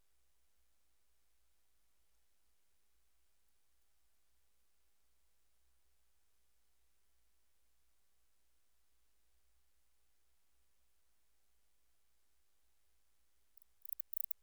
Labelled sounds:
Balkan Saw Bush-cricket (Barbitistes yersini)
- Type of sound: calling song